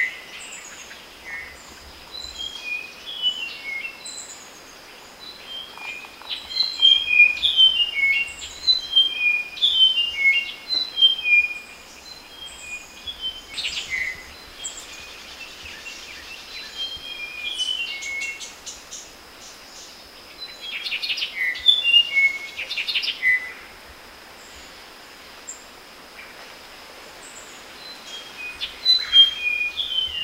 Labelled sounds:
Brown-throated Wattle-eye (Platysteira cyanea)
- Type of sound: song